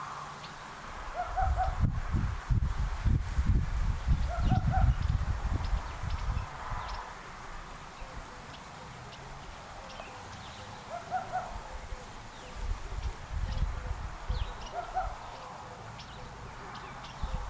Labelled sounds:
African Hoopoe (Upupa africana)
- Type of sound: call